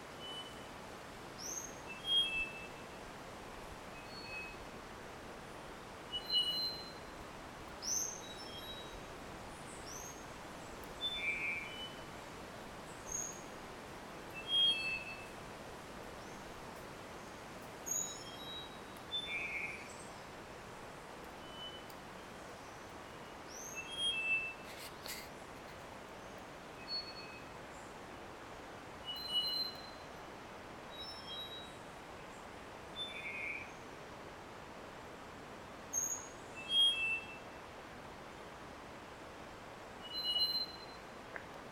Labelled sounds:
Black-faced Solitaire (Myadestes melanops)
- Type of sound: song